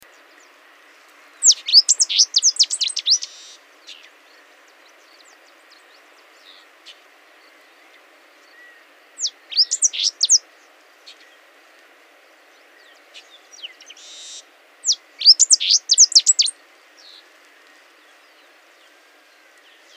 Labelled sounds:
Chestnut-throated Seedeater (Sporophila telasco)
- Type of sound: song
- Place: Lagunas de Mejia, Arequipa, Peru
- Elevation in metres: 5
- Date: 2009-11-14 09:10